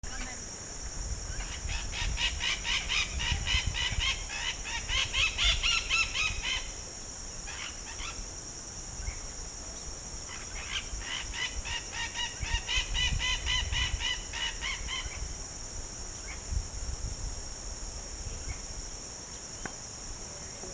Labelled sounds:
Scarlet-fronted Parakeet (Psittacara wagleri)
- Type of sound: call
- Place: Jericó, Antioquia, Colombia
- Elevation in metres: 1500
- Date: 2012-01-14